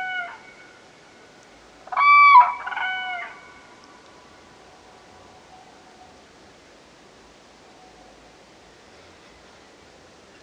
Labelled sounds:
Common Crane (Grus grus)